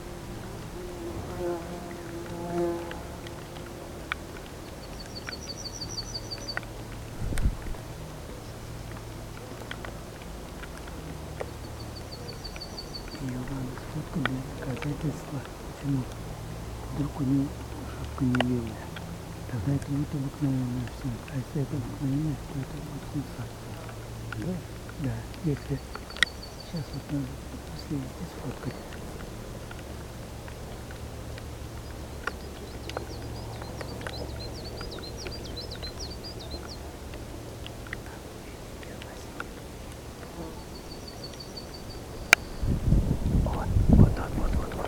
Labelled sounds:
Pine Bunting (Emberiza leucocephalos)
- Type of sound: song